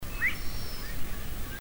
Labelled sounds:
Tropical Gnatcatcher (Polioptila plumbea)
- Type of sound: Call
- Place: Sabana Grande (aprox 20 km al W de la ciudad de Riohacha), Municipio Riohacha, La Guajira, Colombia
- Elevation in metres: 3
- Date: 2000-11-01